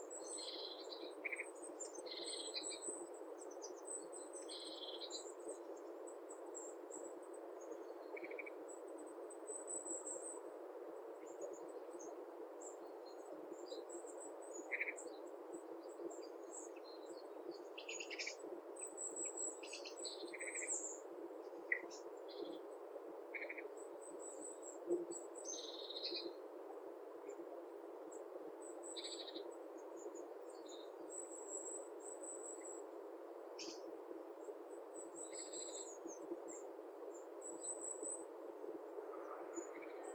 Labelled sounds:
Great Tit (Parus major)